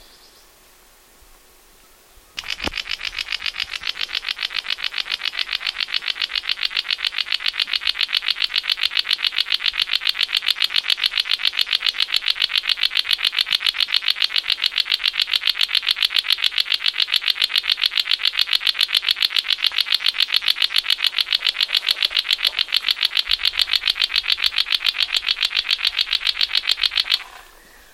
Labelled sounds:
Brown Bush Warbler (Locustella luteoventris)
- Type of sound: song
- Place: Foping Nature Reserve, Qinling Mountains, Shaanxi, China
- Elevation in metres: 1600
- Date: 2015-05-27 10:00